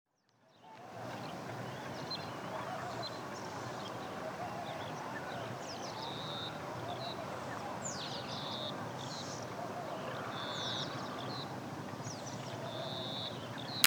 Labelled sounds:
Ashy-crowned Sparrow-Lark (Eremopterix griseus)
- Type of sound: song
- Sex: male
- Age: adult
- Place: Nalsarovar outskirts, India
- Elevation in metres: 10
- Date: 2021-02-10 08:17